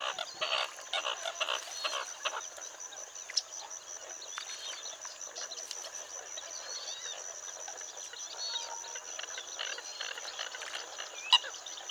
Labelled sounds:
American Coot (Fulica americana)
- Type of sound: call
- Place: San Cristóbal, Minatitlán, Veracruz, Mexico
- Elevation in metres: 10
- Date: 2021-01-21 09:00